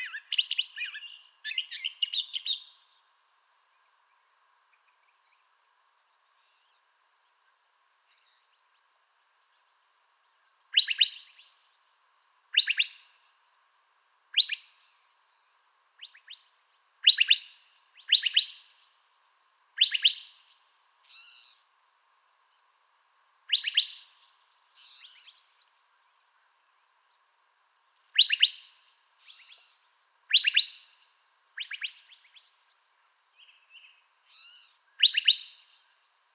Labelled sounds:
Curve-billed Thrasher (Toxostoma curvirostre)